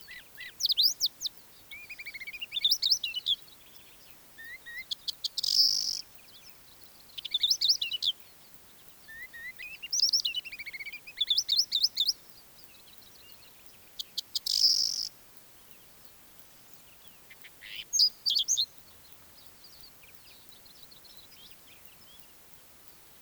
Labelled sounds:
Whinchat (Saxicola rubetra)